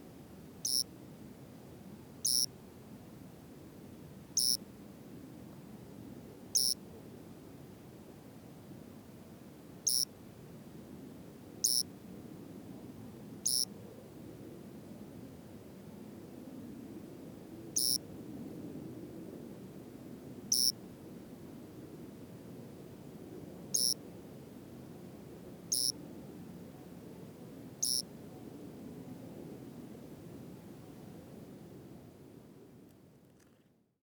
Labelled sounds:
Loggerhead Shrike (Lanius ludovicianus)